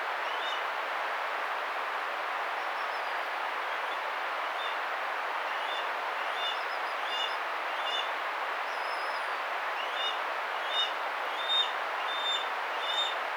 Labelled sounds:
Harris's Hawk (Parabuteo unicinctus)